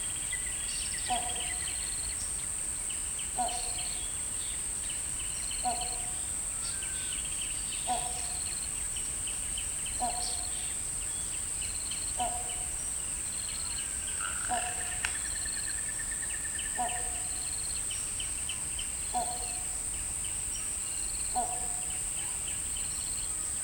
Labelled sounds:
Great Hornbill (Buceros bicornis)